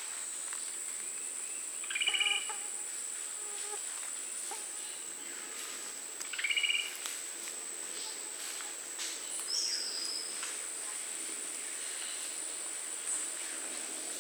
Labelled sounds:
Zimmer's Tody-Tyrant (Hemitriccus minimus)
- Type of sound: song